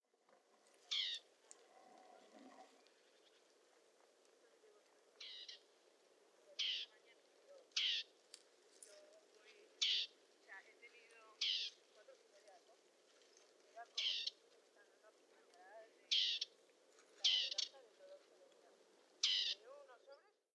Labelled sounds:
Dartford Warbler (Curruca undata)
- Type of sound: call
- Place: El Garraf (near Sitges), Barcelona, Catalunya, Spain
- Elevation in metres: 340
- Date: 2019-12-29 10:00